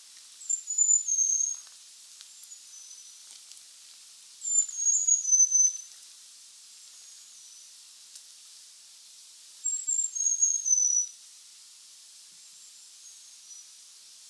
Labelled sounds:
Small Niltava (Niltava macgrigoriae)
- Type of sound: song